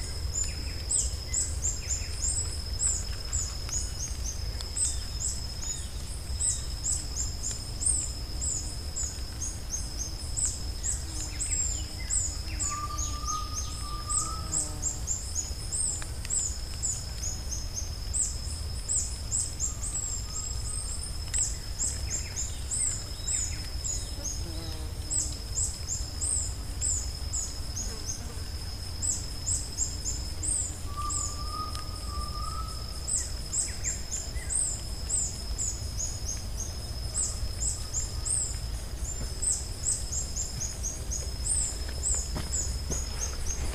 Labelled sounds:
Reddish Hermit (Phaethornis ruber)
- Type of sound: song